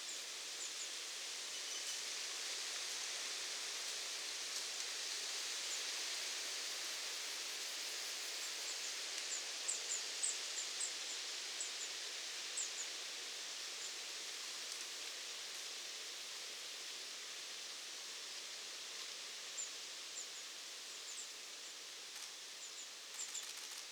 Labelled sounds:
Olive-backed Pipit (Anthus hodgsoni)
- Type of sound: call